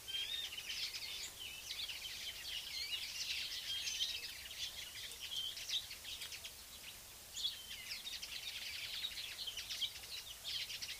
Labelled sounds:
Common Linnet (Linaria cannabina)